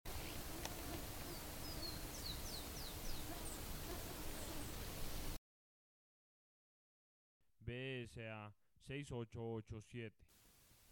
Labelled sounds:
Rufous-collared Sparrow (Zonotrichia capensis)